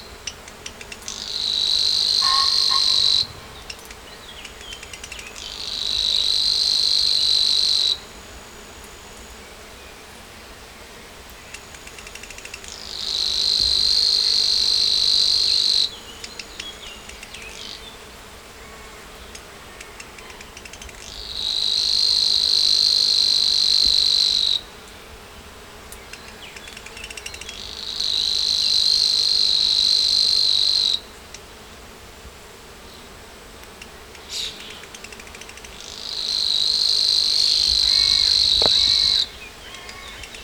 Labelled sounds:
Savi's Warbler (Locustella luscinioides)
- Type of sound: song